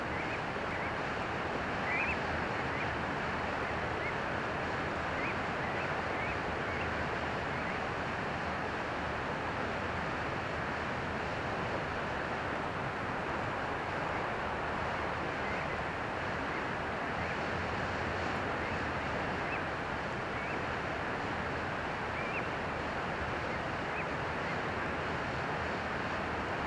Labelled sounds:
Common Ringed Plover (Charadrius hiaticula)
- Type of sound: nocturnal flight call
- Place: Cost ar Reun, Ouessant, Finistère, Bretagne, France
- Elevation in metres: 20
- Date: 2019-09-22 02:00